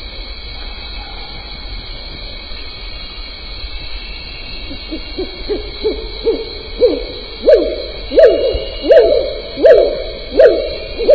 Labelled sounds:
Mottled Owl (Strix virgata)